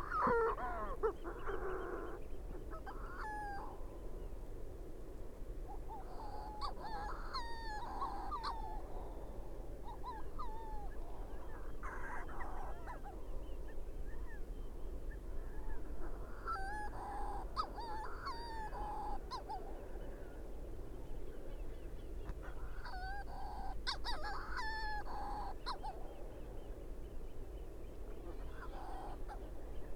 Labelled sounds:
Manx Shearwater (Puffinus puffinus)